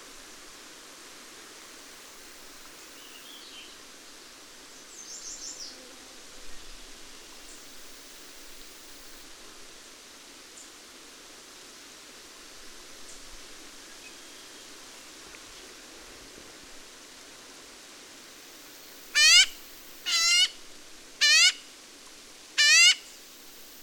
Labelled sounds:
Black-billed Magpie (Pica hudsonia)
- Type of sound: call